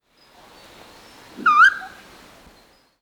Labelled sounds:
Short-tailed Nighthawk (Lurocalis semitorquatus)
- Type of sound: flight call
- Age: adult
- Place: Santo André, Santo André, São Paulo, Brazil
- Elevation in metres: 900
- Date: 2020-10-10 18:00